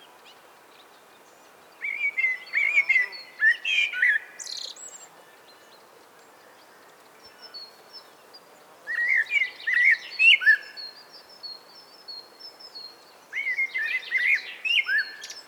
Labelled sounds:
Common Blackbird (Turdus merula)
- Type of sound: song